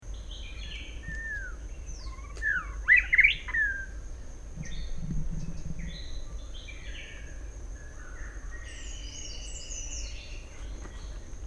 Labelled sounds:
White-rumped Shama (Copsychus malabaricus)
- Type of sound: song
- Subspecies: malabaricus
- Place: India-
- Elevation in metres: 220
- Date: 2013-03-13 08:53